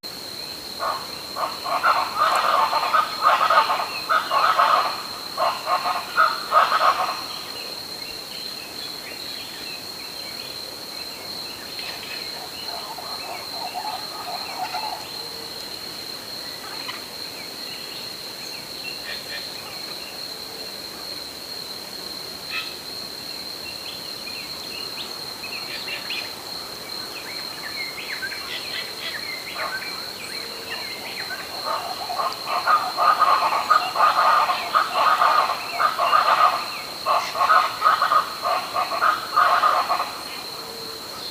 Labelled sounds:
Colombian Chachalaca (Ortalis columbiana)
- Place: La Esmeralda (Manizales, Caldas), Colombia
- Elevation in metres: 2160
- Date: 2023-11-28 7:07